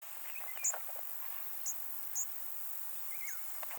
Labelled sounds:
Hawfinch (Coccothraustes coccothraustes)
- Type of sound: flight call
- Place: Działdowo (near Księży Dwór), Działdowo County, Warmian-Masurian Voivodeship, Poland
- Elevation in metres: 150
- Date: 2013-07-28 08:00